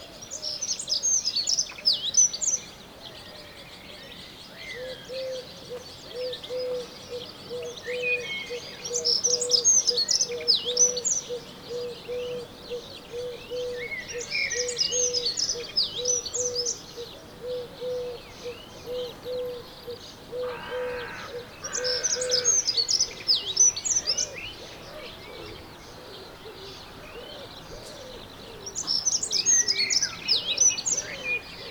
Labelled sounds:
Dunnock (Prunella modularis)
- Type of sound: song
- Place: Gedser, Danmarksgade, Denmark
- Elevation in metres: 8
- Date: 2017-05-21 07:59
- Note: Song during beginning of second clutch period. Volume increase applied